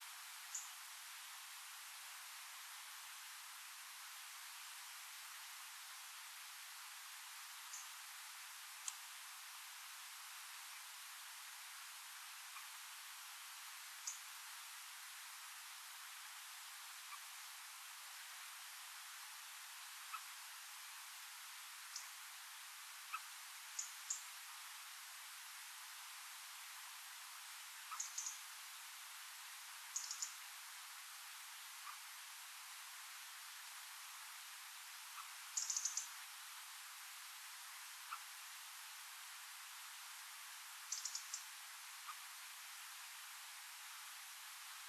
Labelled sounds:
European Robin (Erithacus rubecula)
- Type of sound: call
- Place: Stadtwald Augsburg, WEST OF LANGES GERÄUMT, Germany
- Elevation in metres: 500
- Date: 2015-07-18 20:30